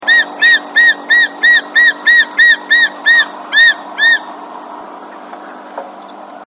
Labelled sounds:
Martial Eagle (Polemaetus bellicosus)
- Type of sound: call
- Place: Queen Elizabeth National Park, Bushenyi, Western Region, Uganda
- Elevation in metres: 950
- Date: 2014-01-24
- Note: Immature bird